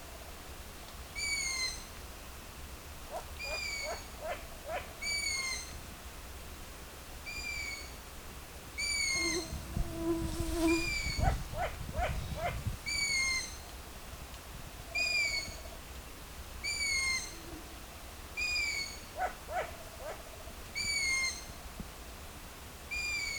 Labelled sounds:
Long-eared Owl (Asio otus)